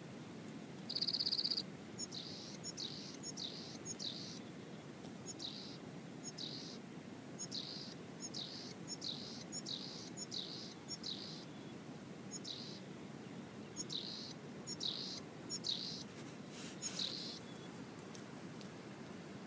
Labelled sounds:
Rock Wren (Salpinctes obsoletus)
- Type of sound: song